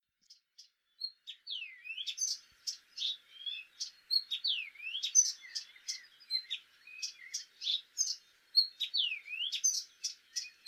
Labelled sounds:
Blyth's Reed Warbler (Acrocephalus dumetorum)
- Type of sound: song
- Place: Lublin Governorate (near Lublin), Lublin, lubelskie, Poland
- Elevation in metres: 200
- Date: 2019-05-25 21:30